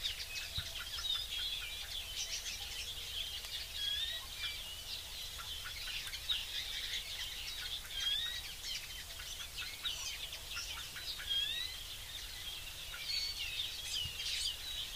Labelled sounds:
Common Linnet (Linaria cannabina)